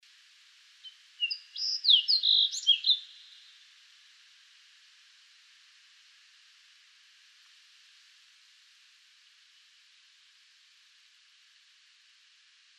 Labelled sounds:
Slate-colored Fox Sparrow (Passerella schistacea)
- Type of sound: song
- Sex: male
- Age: adult
- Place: Thomas Canyon Campground, Elko County, Nevada, United States
- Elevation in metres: 2200
- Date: 2018-06-11 17:16
- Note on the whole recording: different individual from any recorded before, probably No 4 recorded at 2200m; singing from 6 m up in aspen trees, semi-exposed to exposed perches; it shut up; near published localities for schistacea and swarthi (lumped by some, e.g., Unitt 2004); Thomas Creek Campground